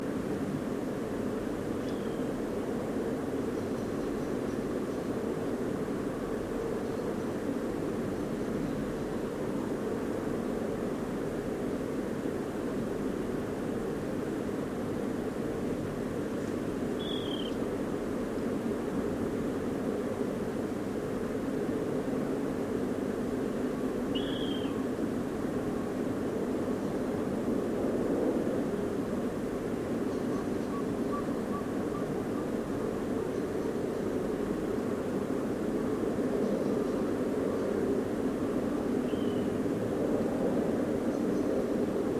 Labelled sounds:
Water Rail (Rallus aquaticus)
- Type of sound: call, flight call, nocturnal flight call
- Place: Driel, Overbetuwe, Gelderland, Netherlands
- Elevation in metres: 10
- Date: 2018-05-02 03:10